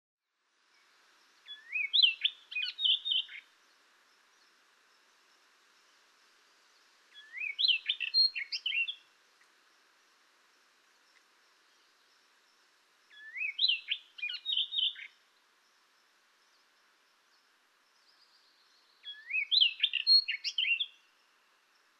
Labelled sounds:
Siberian Rubythroat (Calliope calliope)
- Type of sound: song
- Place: Beishan National Forest Park, Qinghai, China
- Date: 2019-07-06 18:00